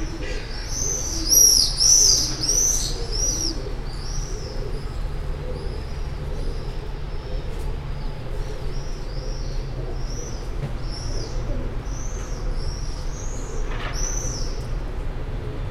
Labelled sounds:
Common Swift (Apus apus)
- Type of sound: flight call